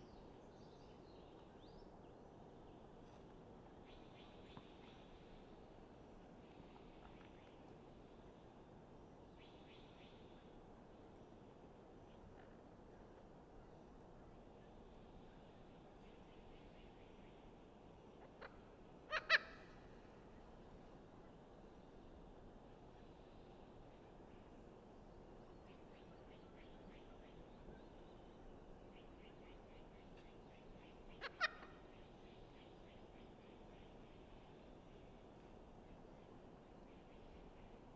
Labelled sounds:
Maroon-fronted Parrot (Rhynchopsitta terrisi)
- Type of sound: call